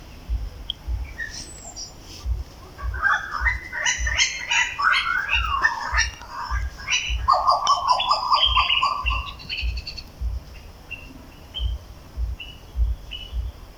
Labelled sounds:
Western Plantain-eater (Crinifer piscator)
- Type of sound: call, song
- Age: adult
- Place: Gwarinpa Estate, Abuja, Federal Capital Territory, Nigeria
- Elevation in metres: 460
- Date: 2020-12-14 08:30